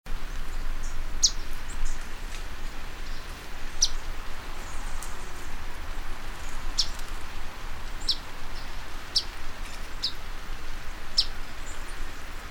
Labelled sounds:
American Yellow Warbler (Setophaga aestiva)
- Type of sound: call
- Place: Swan Lake, Victoria, Vancouver Island, BC, Canada
- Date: 2012-09-09 08:17
- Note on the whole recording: not adult male Recorded on a Marantz PMD661 recorder using a Sennheiser ME66 microphone